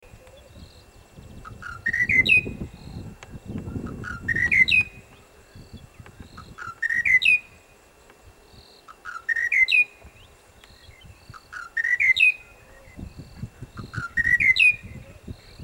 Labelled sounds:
Monotonous Lark (Mirafra passerina)
- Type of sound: song
- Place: Pietersburg (Polokwane) Game Preserve, Limpopo, South Africa
- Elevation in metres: 1300
- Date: 2007-01-04 16:30
- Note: Singing from the top of a bush, and continuing after taking flight